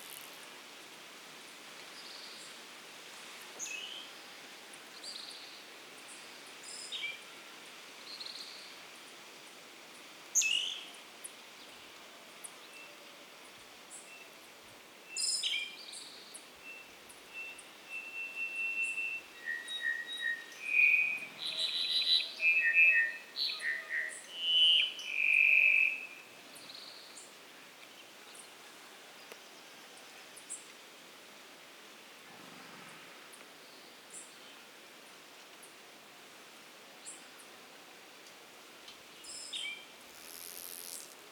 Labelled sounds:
Cuban Solitaire (Myadestes elisabeth)
- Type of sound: song